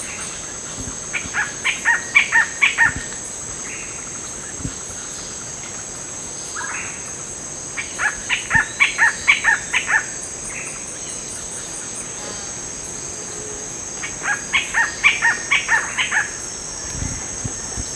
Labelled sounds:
Jet Antbird (Cercomacra nigricans)
- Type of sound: song